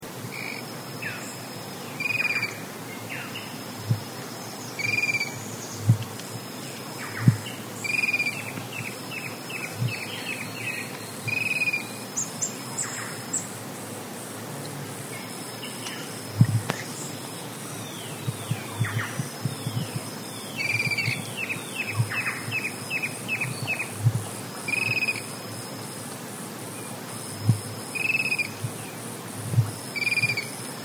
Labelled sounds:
White-bellied Pygmy Tyrant (Myiornis albiventris)
- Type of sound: song
- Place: Old rd Cochabamba - V. Tunari, Camp 4; Carrasco NP, Cochabamba, Bolivia
- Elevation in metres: 1000
- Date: 1996-08-31 9:26
- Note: After playback. Score for initial series of double notes